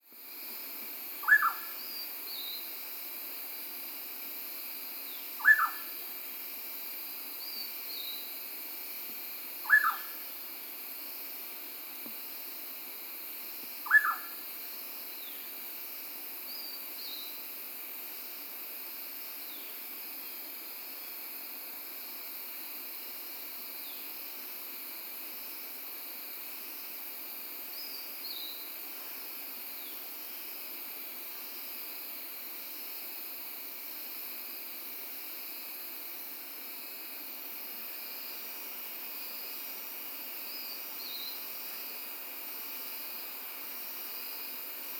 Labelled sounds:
Black-necklaced Scimitar Babbler (Erythrogenys erythrocnemis)
- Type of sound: song
- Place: Taiwan, Nantou County, Taiwan Province
- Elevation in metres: 1800
- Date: 2019-06-18 06:58